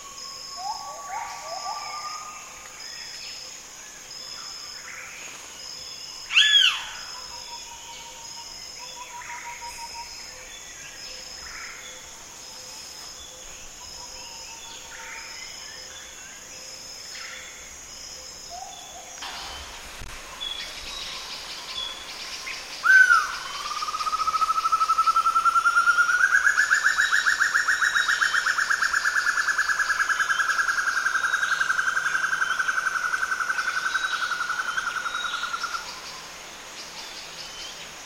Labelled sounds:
Banded Broadbill (Eurylaimus javanicus)
- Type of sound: call